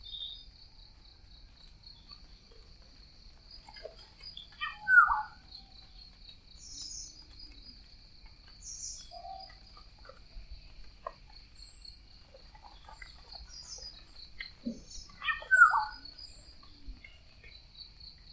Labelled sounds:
Black-hooded Oriole (Oriolus xanthornus)
- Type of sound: call
- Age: adult
- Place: Kodassery, Thrissur, Kerala, India
- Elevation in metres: 30
- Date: 2021-08-03 06:30
- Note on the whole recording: Repeated call from a canopy